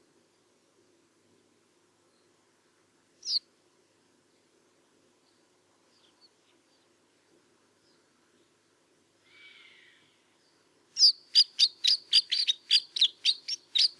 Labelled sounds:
White-winged Snowfinch (Montifringilla nivalis)
- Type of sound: song